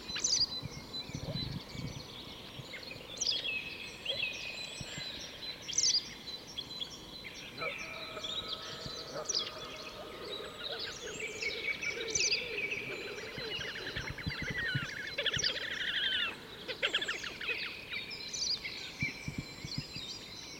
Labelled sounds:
Horned Grebe (Podiceps auritus)